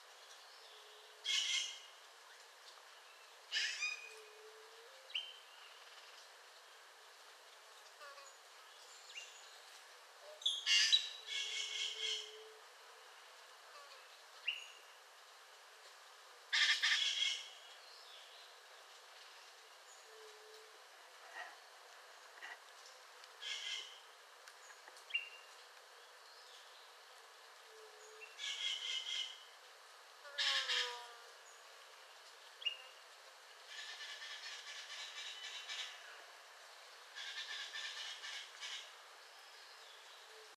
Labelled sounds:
San Blas Jay (Cyanocorax sanblasianus)
- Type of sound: call
- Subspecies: nelsoni
- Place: Tecuitata (pueblo), Nayarit, Mexico
- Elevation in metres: 500
- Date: 2019-04-27 11:17
- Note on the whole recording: two birds about 10 m apart, about 3 m up in low, viny growth in disturbed forest and shade coffee; interval altered at 1:34 and 1:38, after which in response to playback, although not very cooperative